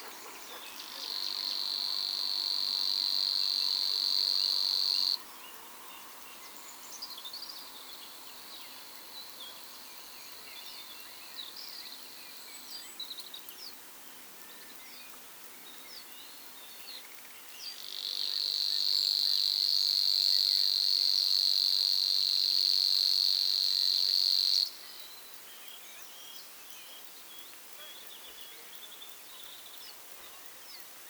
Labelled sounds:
Savi's Warbler (Locustella luscinioides)